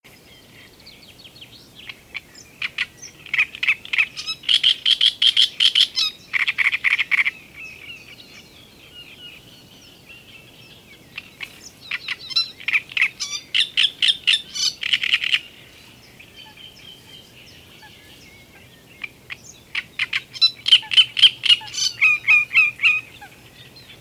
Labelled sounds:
Great Reed Warbler (Acrocephalus arundinaceus)
- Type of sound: song
- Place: Buxières-sous-les-Côtes, Meuse, Grand Est, France
- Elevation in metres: 220
- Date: 2018-04-29 13:55
- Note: Original recording